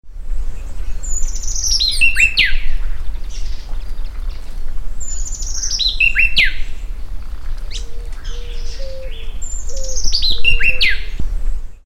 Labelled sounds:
Superciliated Wren (Cantorchilus superciliaris)
- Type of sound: song
- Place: Bosque de Pómac, north of Chiclayo, Lambayeque, Peru
- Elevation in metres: 100
- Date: 2007-11-12 9:50